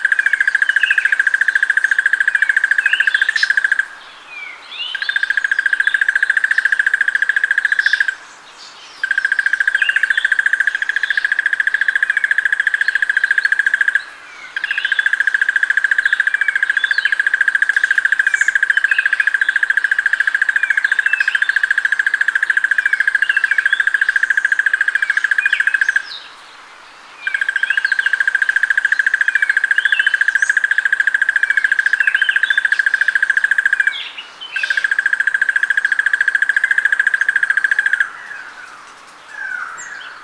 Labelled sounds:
Crested Barbet (Trachyphonus vaillantii)
- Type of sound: song